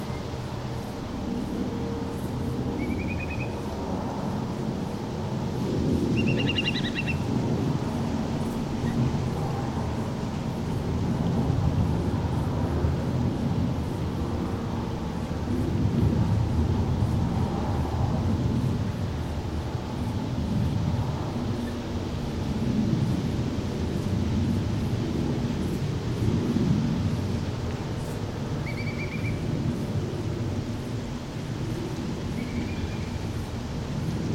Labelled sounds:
Eurasian Whimbrel (Numenius phaeopus)
- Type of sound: nocturnal flight call
- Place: Mouroux, Seine-et-Marne, Île-de-France, France
- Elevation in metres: 140
- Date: 2022-08-28 02:30